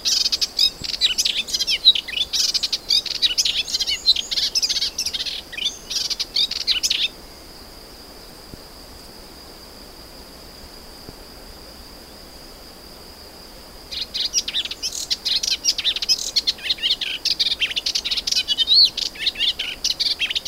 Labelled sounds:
Melodious Warbler (Hippolais polyglotta)
- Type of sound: song